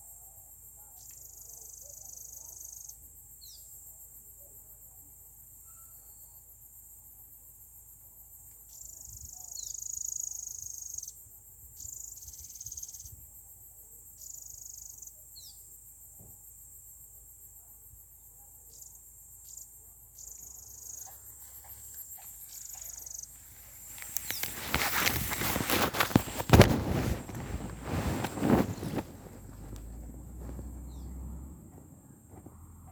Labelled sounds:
Grey Penduline Tit (Anthoscopus caroli)
- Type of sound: call